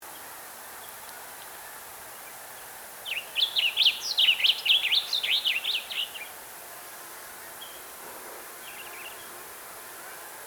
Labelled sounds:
Blue Grosbeak (Passerina caerulea)
- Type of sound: song
- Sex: male
- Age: adult
- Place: Cibola National Wildlife Refuge (near Cibola), La Paz County, Arizona, United States
- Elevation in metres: 70
- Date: 2020-04-22 07:30
- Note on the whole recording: About 15m away in cottonwood stand